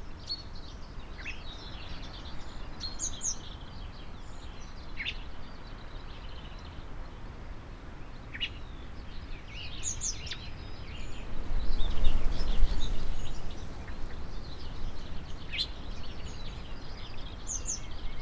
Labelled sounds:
Common Blackbird (Turdus merula)